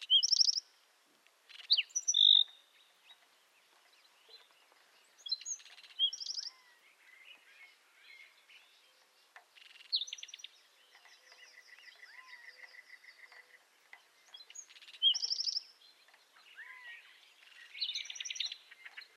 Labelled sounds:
Black-throated Sparrow (Amphispiza bilineata)
- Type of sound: song